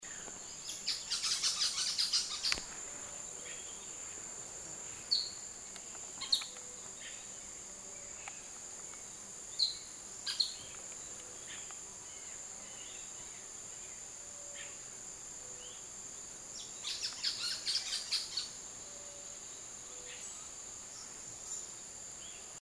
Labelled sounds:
Streaked Flycatcher (Myiodynastes maculatus)
- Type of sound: call
- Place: Bosque Ripario Rio Bodoquero - Vd San Jorge; Morelia, Caquetá, Colombia
- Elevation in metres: 240
- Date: 2021-11-21 10:00